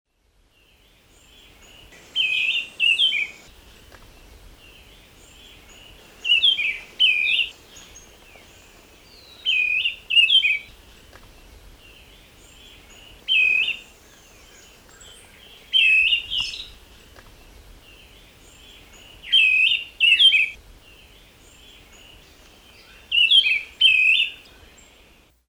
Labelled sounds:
Plumbeous-backed Thrush (Turdus reevei)
- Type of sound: song
- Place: Loja: Macará-Zapotillo road, Ecuador
- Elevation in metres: 700